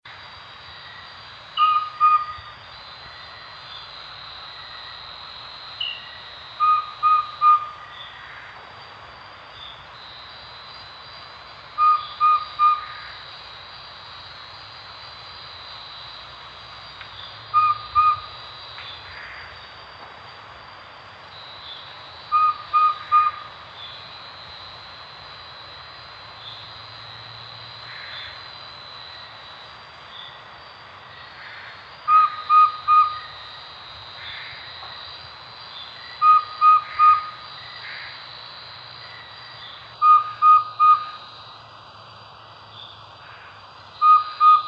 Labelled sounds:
East Brazilian Pygmy Owl (Glaucidium minutissimum)
- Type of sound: song
- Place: CEPLAC Una, Una, Bahia, Brazil
- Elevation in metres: 80
- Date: 2008-06-19 20:30
- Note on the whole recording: DCB 620-12, natural and after play-back